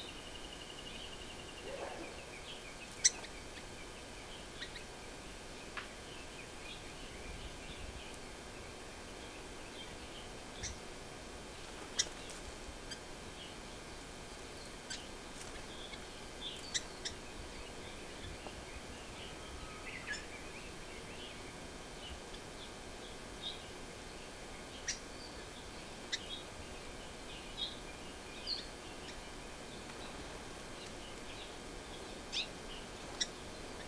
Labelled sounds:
Maui Alauahio (Paroreomyza montana)
- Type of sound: call